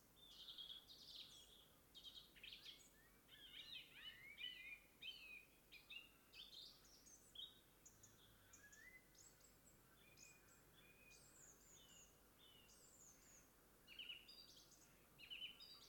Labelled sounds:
Song Thrush (Turdus philomelos)